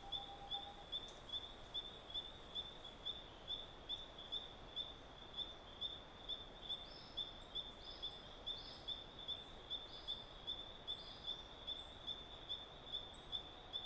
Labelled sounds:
Moustached Antpitta (Grallaria alleni)
- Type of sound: song